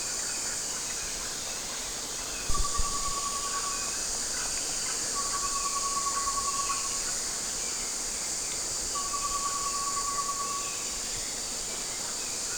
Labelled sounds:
Yellow-rumped Tinkerbird (Pogoniulus bilineatus)
- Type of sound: call
- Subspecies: fischeri
- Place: Jozani Forest NP, Kusini, Unguja South Region, Tanzania
- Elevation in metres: 20
- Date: 2021-01-20 07:53